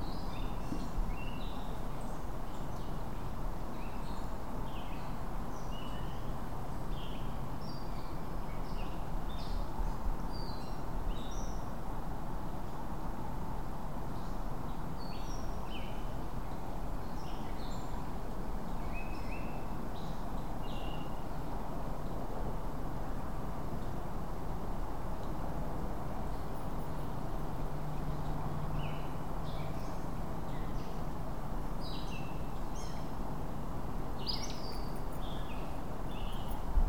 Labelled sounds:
Acadian Flycatcher (Empidonax virescens)